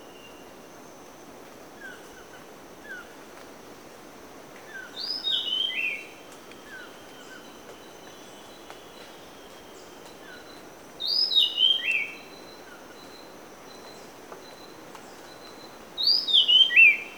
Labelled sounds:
White-breasted Wood Wren (Henicorhina leucosticta)